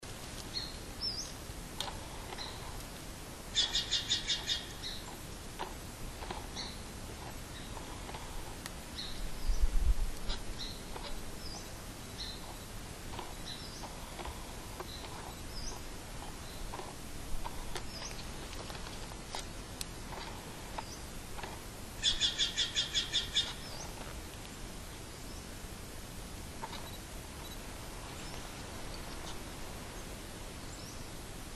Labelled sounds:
Steller's Jay (Cyanocitta stelleri)
- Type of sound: call
- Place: North Beach, Calvert Island, BC, Canada
- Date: 2012-06-14 09:00